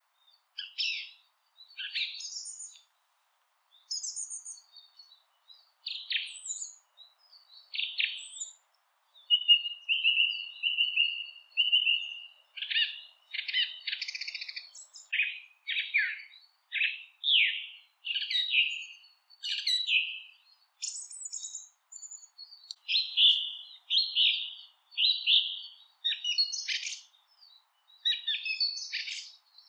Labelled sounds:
Song Thrush (Turdus philomelos)
- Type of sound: song
- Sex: male
- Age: adult
- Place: Tymákov, Plzeň-město, Plzeňský kraj, Czech Republic
- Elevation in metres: 400
- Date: 2019-03-19 16:30